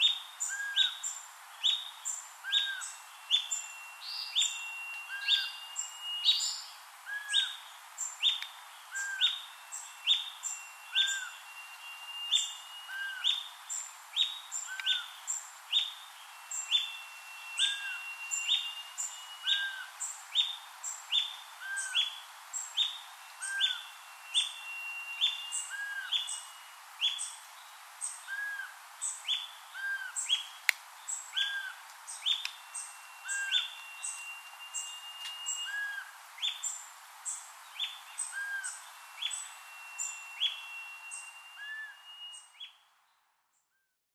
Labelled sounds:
Olivaceous Woodcreeper (Sittasomus griseicapillus)
- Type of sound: call